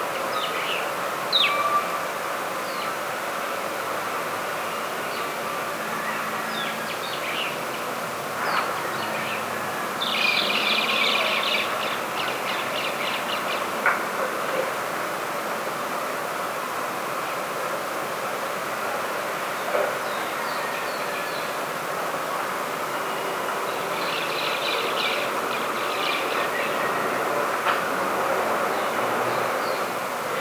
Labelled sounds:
Social Flycatcher (Myiozetetes similis)